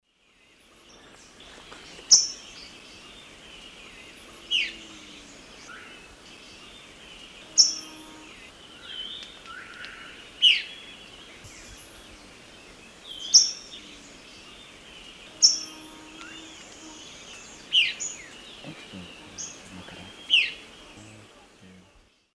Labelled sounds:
Streaked Saltator (Saltator striatipectus)
- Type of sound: call, contact calls
- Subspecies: flavidicollis
- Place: Loja: Macará-Zapotillo road, Ecuador
- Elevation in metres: 700